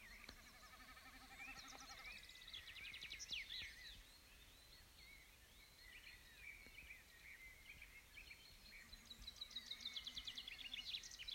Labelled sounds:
Common Snipe (Gallinago gallinago)
- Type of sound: song
- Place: Vrads Sande, Silkeborg Municipality, Central Denmark Region, Denmark
- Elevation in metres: 80
- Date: 2020-05-01 06:45